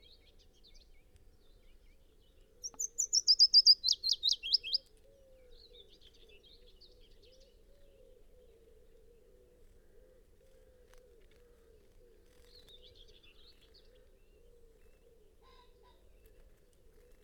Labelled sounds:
Willow Warbler (Phylloscopus trochilus)
- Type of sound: song
- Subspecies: trochilus
- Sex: male
- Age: adult
- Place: Ryedale District, (near Weaverthorpe), North Yorkshire, England, United Kingdom
- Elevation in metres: 90
- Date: 2019-07-17 06:18